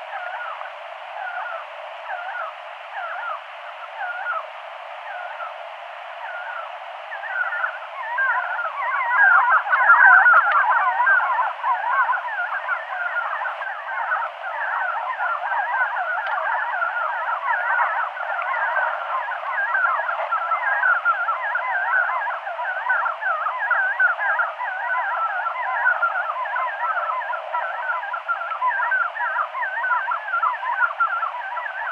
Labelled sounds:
Puna Tinamou (Tinamotis pentlandii)
- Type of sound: song
- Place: Chivay area, Peru
- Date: 2009-08-04 15:00
- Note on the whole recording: ID certainty 100%. (Archiv. tape 548 side A track 78 seq. A)